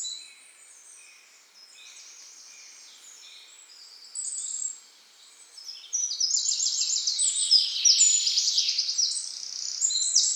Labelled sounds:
Common Firecrest (Regulus ignicapilla)